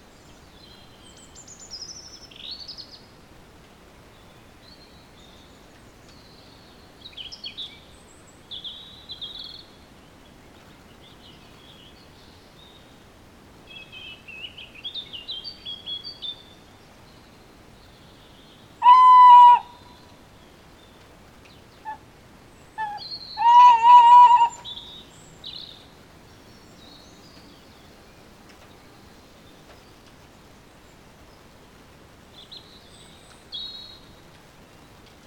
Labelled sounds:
Tawny Owl (Strix aluco)
- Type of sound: song